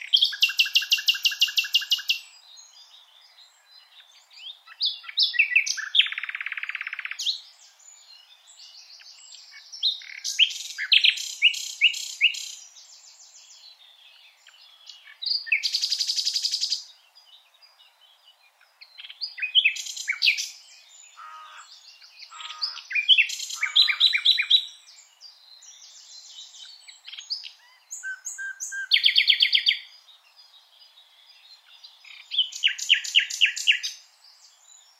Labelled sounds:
Common Nightingale (Luscinia megarhynchos)
- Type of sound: song